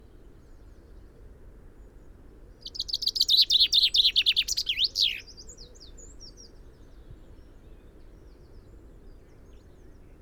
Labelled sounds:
Common Chaffinch (Fringilla coelebs)
- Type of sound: song
- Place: Ryedale (near West Lutton), North Yorkshire, England, United Kingdom
- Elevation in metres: 100
- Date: 2014-03-16 06:40